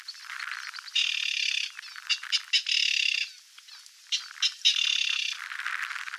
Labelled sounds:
King Rail (Rallus elegans)
- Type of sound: call
- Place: Bear Island WMA, SC, United States
- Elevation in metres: 0
- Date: 2016-05-02 10:30
- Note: High pass filter run to remove background noise. Bird in impoundment at the edge of DNR property on TIti Rd